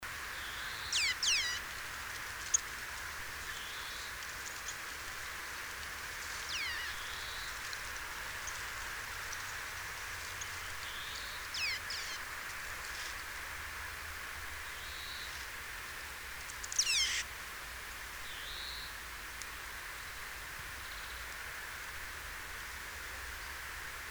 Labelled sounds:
Eurasian Nuthatch (Sitta europaea)
- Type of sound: call
- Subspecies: caesia
- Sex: female
- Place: Jabłonna (near Gmina Jabłonna), Legionowo County, Masovian Voivodeship, Poland
- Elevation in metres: 80
- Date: 2013-03-03 17:00
- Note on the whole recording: Unusual by lonely female in presence of Blue Tit